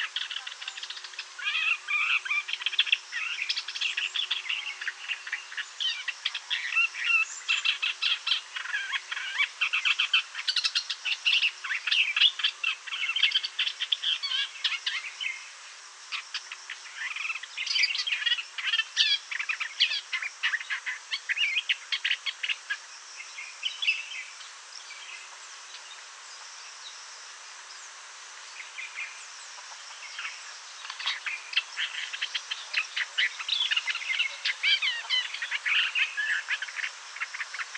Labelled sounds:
Thick-billed Warbler (Arundinax aedon)
- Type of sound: song